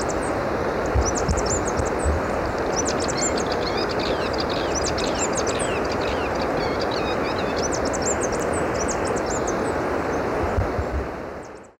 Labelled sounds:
Blue-backed Conebill (Conirostrum sitticolor)
- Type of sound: song